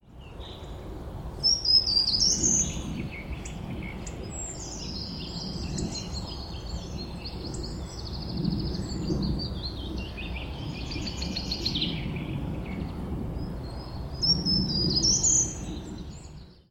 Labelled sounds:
Short-toed Treecreeper (Certhia brachydactyla)
- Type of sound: song
- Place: Berlin, Berlin, Germany
- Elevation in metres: 70
- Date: 2009-04-25 00:00